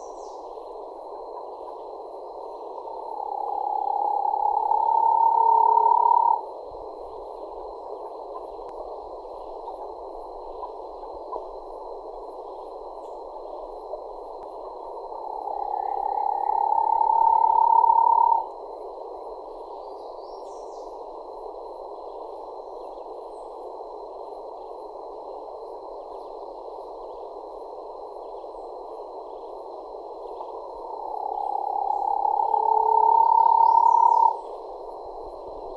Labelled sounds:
White-breasted Tapaculo (Eleoscytalopus indigoticus)
- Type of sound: call